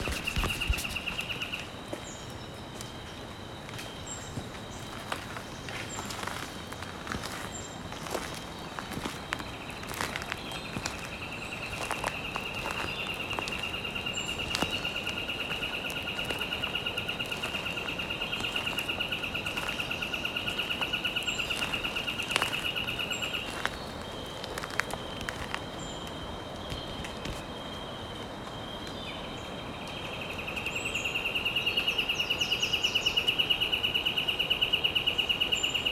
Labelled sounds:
Narino Tapaculo (Scytalopus vicinior)
- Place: Las Tangaras. El Carmen. Choco, Colombia
- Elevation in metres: 1730
- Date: 2021-11-21 06:55